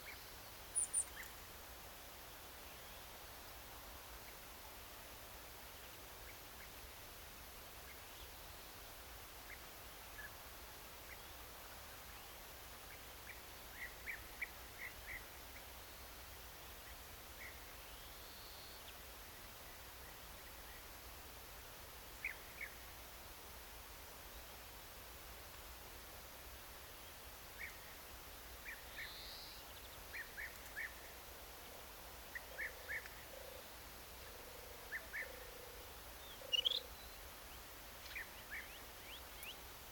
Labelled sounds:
Rufous-tailed Scrub Robin (Cercotrichas galactotes)
- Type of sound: begging call, call
- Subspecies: galactotes
- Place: Córdoba (near Santa Cruz), Córdoba, Andalucía, Spain
- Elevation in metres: 280
- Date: 2022-07-06